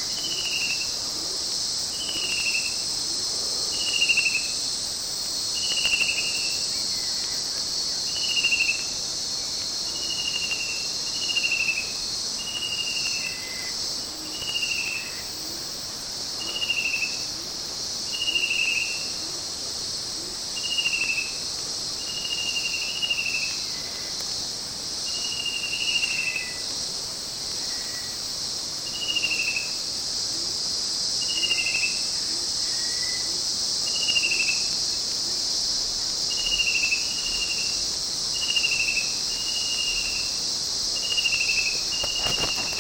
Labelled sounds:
Chestnut-breasted Cuckoo (Cacomantis castaneiventris)